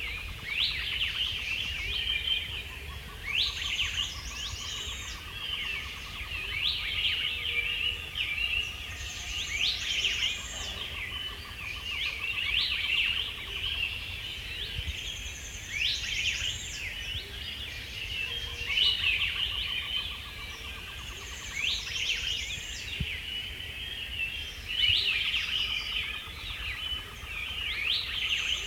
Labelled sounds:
Streaked Flycatcher (Myiodynastes maculatus)
- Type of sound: dawn song